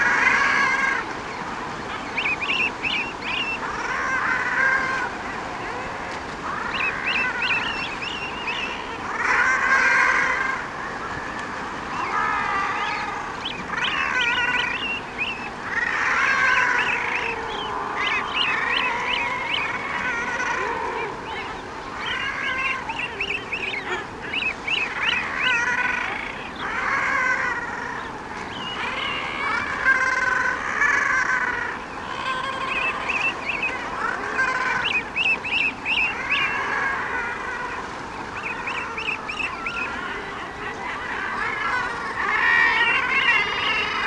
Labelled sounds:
Common Murre (Uria aalge)